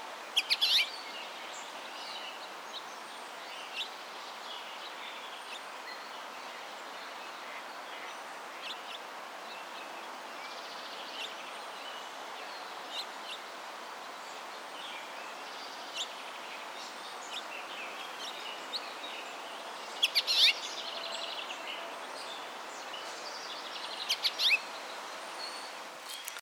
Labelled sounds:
House Finch (Haemorhous mexicanus)